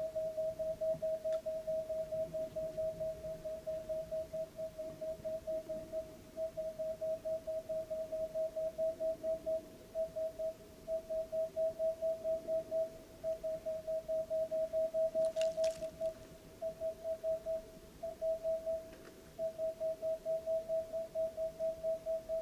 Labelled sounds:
Boreal Owl (Aegolius funereus)